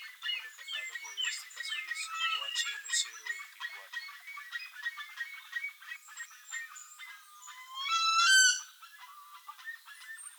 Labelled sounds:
Cauca Guan (Penelope perspicax)